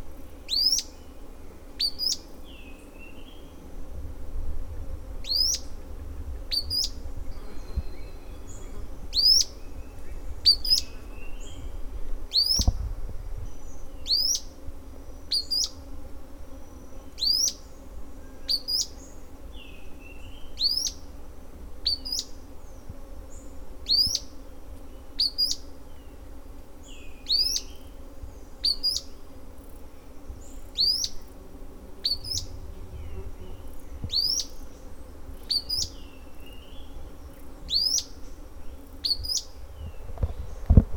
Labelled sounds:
Grey-bellied Spinetail (Synallaxis cinerascens)
- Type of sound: song